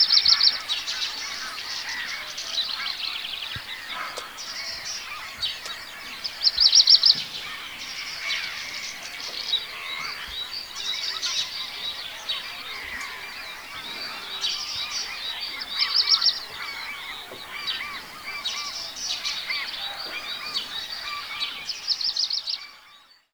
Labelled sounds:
Black Redstart (Phoenicurus ochruros)
- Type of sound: song